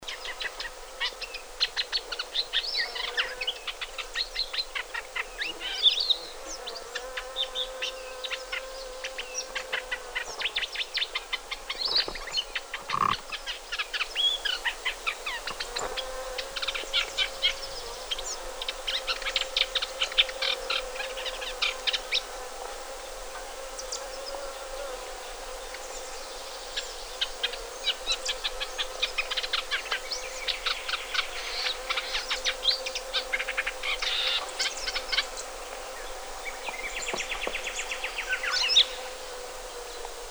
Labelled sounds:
African Reed Warbler (Acrocephalus baeticatus)
- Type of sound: song
- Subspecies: cinnamomeus
- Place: Bale, Oromia, Ethiopia
- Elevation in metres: 1700
- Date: 2011-11-08 08:27
- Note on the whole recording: ID not fully certain, and bird not seen. ID in part inferred from Acro song that does not sound sufficiently similar to European acros. But some will hear Reed Warbler in this. Also with later comparison to A.scirpaceus recordings